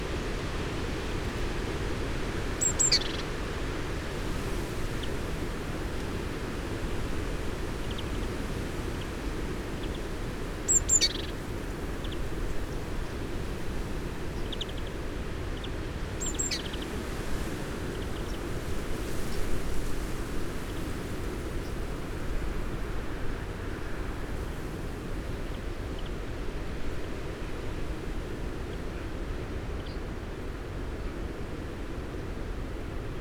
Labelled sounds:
Great Tit (Parus major)
- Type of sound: call
- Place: Ryedale District (near West Lutton), North Yorkshire, England, United Kingdom
- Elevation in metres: 100
- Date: 2011-10-09 10:30